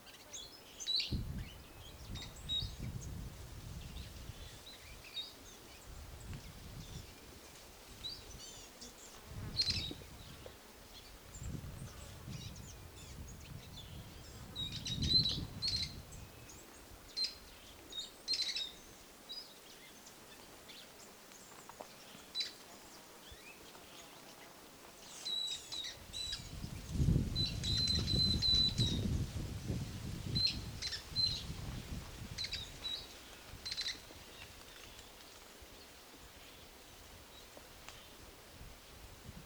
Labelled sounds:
Northern Beardless Tyrannulet (Camptostoma imberbe)
- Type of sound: call